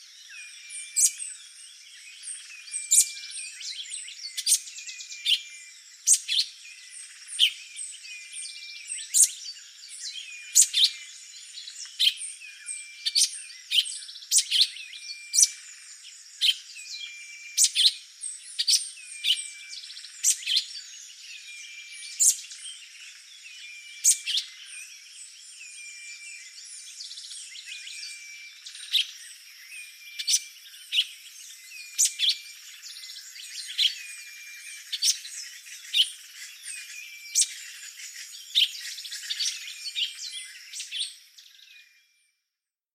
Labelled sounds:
Lemon-rumped Tanager (Ramphocelus icteronotus)
- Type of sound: song